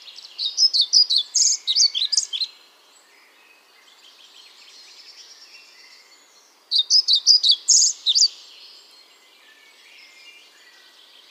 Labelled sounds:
European Pied Flycatcher (Ficedula hypoleuca)
- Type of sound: song